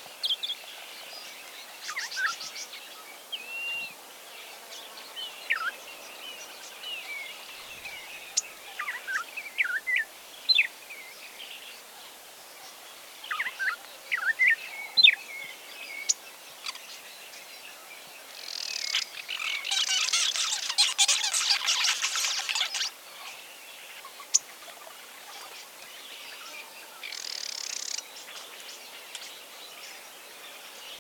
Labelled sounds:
Lesser Masked Weaver (Ploceus intermedius)
- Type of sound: song